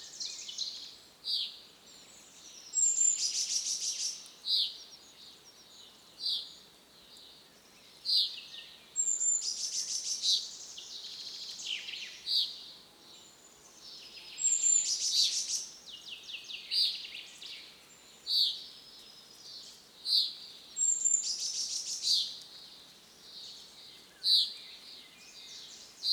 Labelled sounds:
Eurasian Blue Tit (Cyanistes caeruleus)
- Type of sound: call